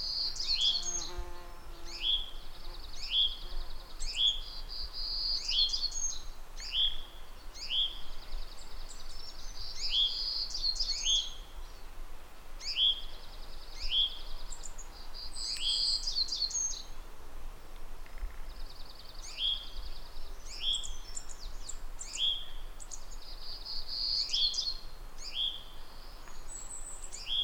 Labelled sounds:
Townsend's Warbler (Setophaga townsendi)
- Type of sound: Recorded on a Marantz PMD661 recorder using a Sennheiser ME66 microphone. playback-used:no